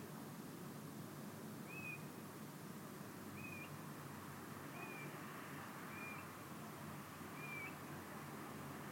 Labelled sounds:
European Golden Plover (Pluvialis apricaria)
- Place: Marly le Roi, France
- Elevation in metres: 90
- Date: 2022-03-02 22:00
- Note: Migration nocturne